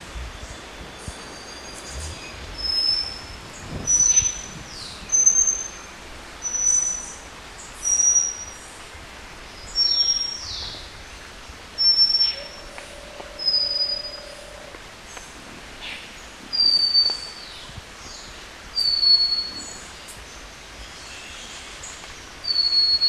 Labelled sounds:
Southern Nightingale-Wren (Microcerculus marginatus)
- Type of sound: song
- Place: Bosque del Tolomuco, Pérez Zeledón, San José Province, Costa Rica
- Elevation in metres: 1800
- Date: 2019-08-19 09:00